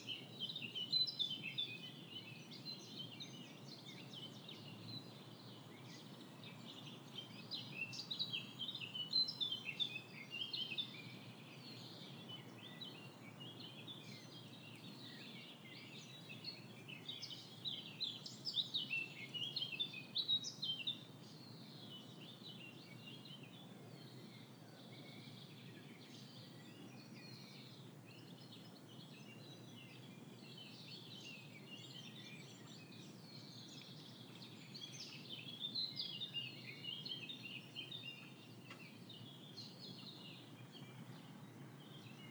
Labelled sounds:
Eurasian Blackcap (Sylvia atricapilla)